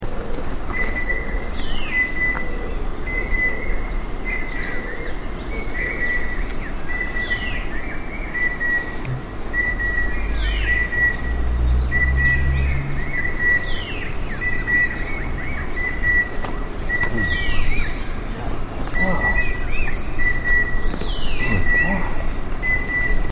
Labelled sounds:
Chestnut-winged Cuckoo (Clamator coromandus)
- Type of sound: song
- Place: Shemgang, Bhutan
- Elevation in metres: 1150
- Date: 2011-04-14 8:30